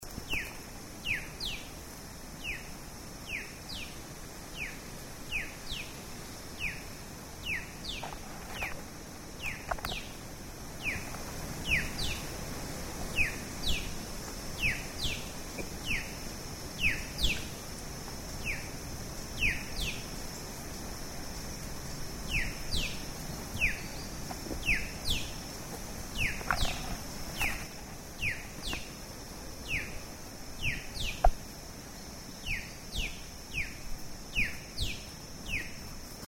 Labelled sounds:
Sulawesi Drongo (Dicrurus montanus)
- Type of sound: call
- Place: Gunung Ambang, Sulawesi, Indonesia
- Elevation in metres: 1250
- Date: 2011-08-17 10:45